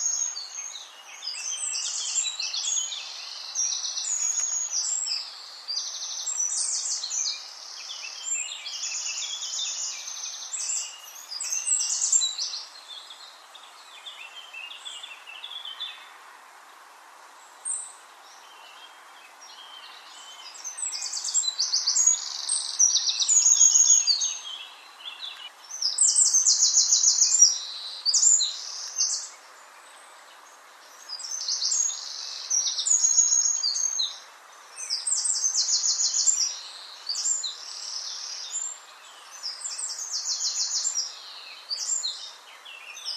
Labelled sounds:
Eurasian Wren (Troglodytes troglodytes)
- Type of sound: song